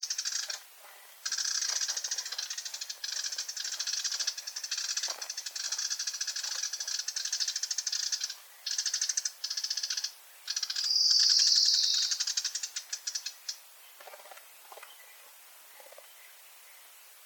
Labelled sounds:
Wrentit (Chamaea fasciata)
- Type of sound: alarm call
- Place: upper Mix Canyon Rd, Solano County, California, United States
- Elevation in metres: 650
- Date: 2020-04-12 09:30
- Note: scolding chatter